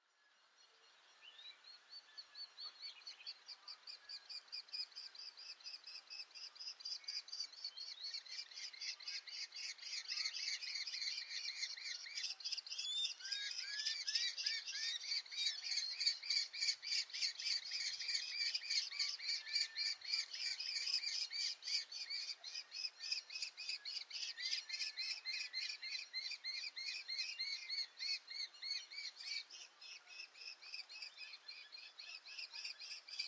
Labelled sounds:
Red-necked Falcon (Falco chicquera)
- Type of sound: begging call
- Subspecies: ruficollis
- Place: Technopôle, Dakar, Senegal
- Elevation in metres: 0
- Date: 2016-04-24 08:15